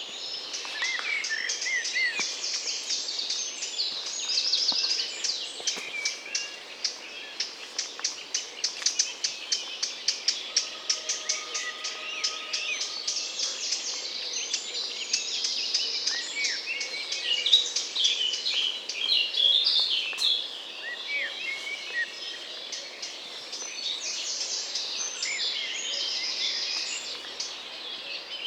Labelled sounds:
Eurasian Blackcap (Sylvia atricapilla)
- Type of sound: call